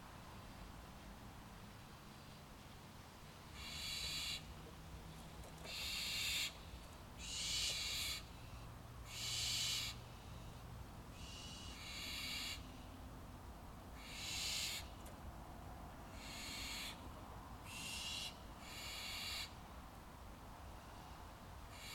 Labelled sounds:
Western Barn Owl (Tyto alba)